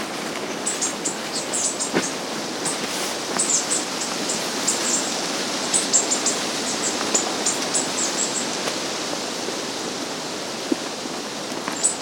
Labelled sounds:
Chestnut-backed Chickadee (Poecile rufescens)
- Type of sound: call
- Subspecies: barlowi
- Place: Carmel-by-the-Sea, Monterey County, California, United States
- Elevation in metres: 40
- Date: 2017-09-08 10:30